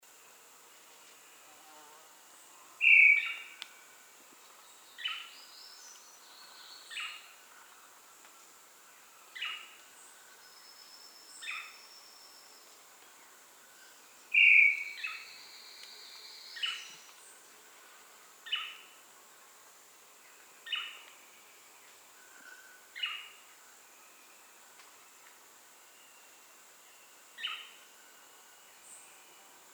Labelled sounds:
Brown Tinamou (Crypturellus obsoletus)
- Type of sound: call
- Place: Teresópolis, RJ. Canoas, Brazil
- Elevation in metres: 950
- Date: 2002-09-11 08:47
- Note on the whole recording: montane secondary growth